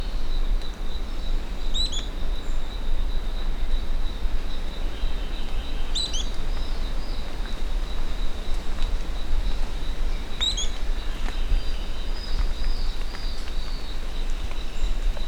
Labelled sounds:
Scaled Antbird (Drymophila squamata)
- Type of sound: call
- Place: Macarani, Bahia, Brazil
- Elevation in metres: 320
- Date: 2016-09-27 10:30